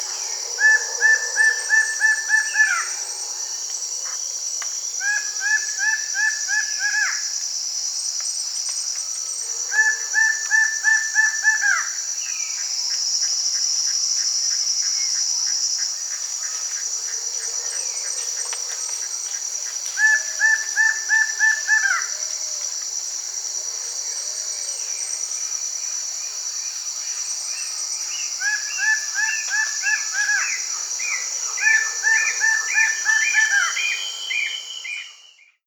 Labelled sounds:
Plain-winged Antshrike (Thamnophilus schistaceus)
- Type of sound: song
- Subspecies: capitalis
- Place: Sani Lodge, Sucumbíos, Ecuador
- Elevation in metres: 240
- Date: 2019-05-18 08:00